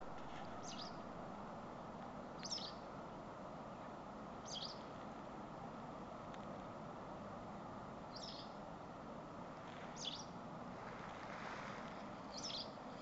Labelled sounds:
White Wagtail (Motacilla alba)
- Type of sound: call
- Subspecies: alba
- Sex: male
- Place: Cheboksary, gorod Cheboksary, Chuvashia, Russian Federation
- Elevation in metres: 160
- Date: 2013-04-06 09:30